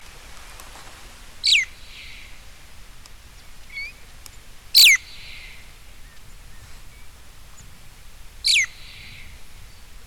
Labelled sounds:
Tawny Antpitta (Grallaria quitensis)
- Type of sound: call
- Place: Papallacta pass, Pichincha, Ecuador
- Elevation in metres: 3000
- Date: 2006-02-12 08:30
- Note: ID certainty 100%. (Archiv. tape 191 side A track 4 seq. A)